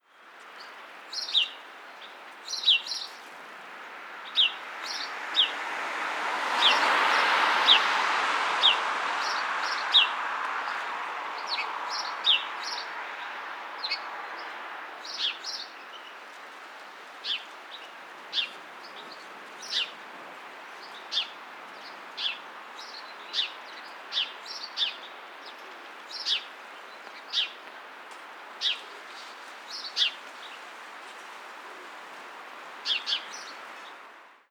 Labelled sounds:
Italian Sparrow (Passer italiae)
- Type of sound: alarm call, call
- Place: Mercantour National Park (near Breil-sur-Roya), Alpes-Maritimes, Provence-Alpes-Côte d'Azur, France
- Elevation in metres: 280
- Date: 2015-04-05 14:00
- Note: High pass filter (2000Hz, 6dB)